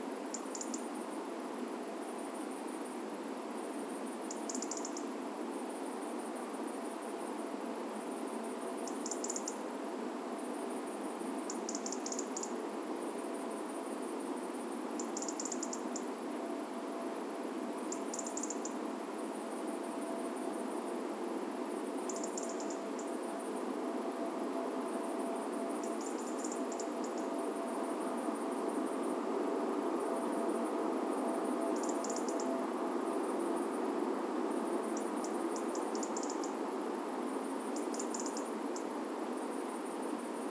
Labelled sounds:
European Robin (Erithacus rubecula)
- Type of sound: call